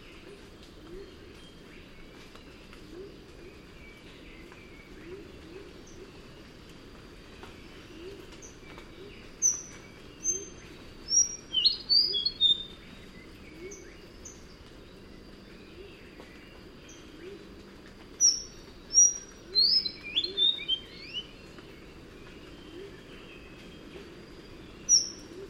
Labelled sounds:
Sulawesi Fantail (Rhipidura teysmanni)
- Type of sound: song